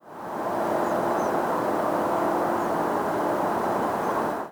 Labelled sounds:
Tree Pipit (Anthus trivialis)
- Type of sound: flight call
- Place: Monument A Georges Brugmann (near Jette), Bruxelles, Belgium
- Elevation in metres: 40
- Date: 2020-09-16 09:10
- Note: Editing: amplify +20db